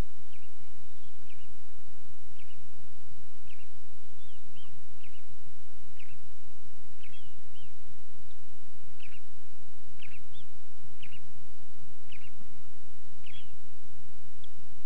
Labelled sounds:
Little Ringed Plover (Charadrius dubius)
- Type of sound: nocturnal flight call